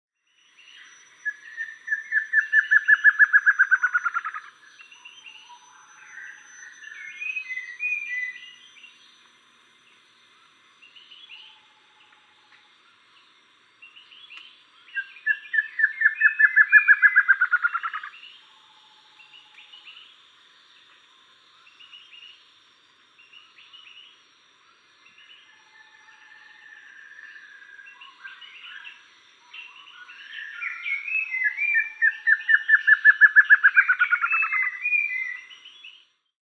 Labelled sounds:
Scarlet-rumped Trogon (Harpactes duvaucelii)